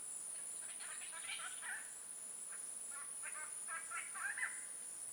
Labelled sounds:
Swamp Palm Bulbul (Thescelocichla leucopleura)
- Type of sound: call, song
- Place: Lobeke National park, Petite Savana, platform, Cameroon
- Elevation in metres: 420
- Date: 2019-03-14 09:30